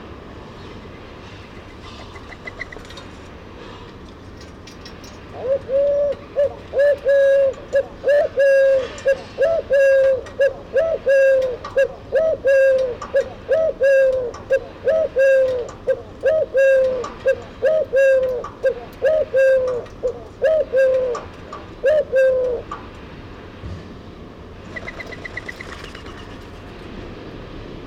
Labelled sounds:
Eurasian Collared Dove (Streptopelia decaocto)
- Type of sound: call
- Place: Plaça Vila VNG - Catalunya, Spain
- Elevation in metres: 20
- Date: 2021-03-03 07:20